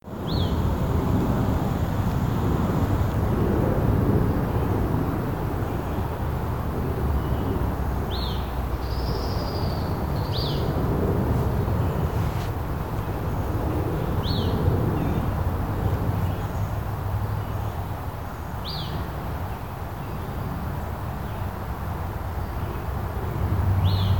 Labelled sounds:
Acadian Flycatcher (Empidonax virescens)
- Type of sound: call
- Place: Illinois (near Palos Park), Cook County, Illinois, United States
- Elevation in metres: 220
- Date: 2017-06-03 12:56
- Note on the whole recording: Recording was not modified. Recorded with Samsung Galaxy S7 with no external microphone using RecForge II app. Habitat was mature deciduous woodland with deep ravine. One individual responded to playback by flying close to me.Later heard whit-SEE! call